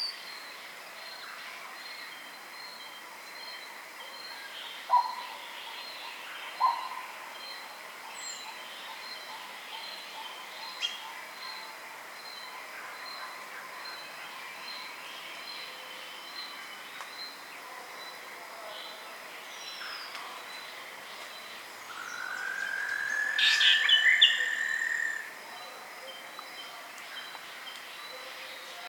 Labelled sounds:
Scaly-throated Honeyguide (Indicator variegatus)
- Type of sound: song